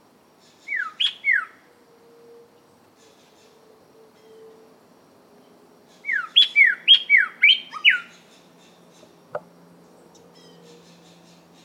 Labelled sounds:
Blue Mockingbird (Melanotis caerulescens)
- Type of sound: song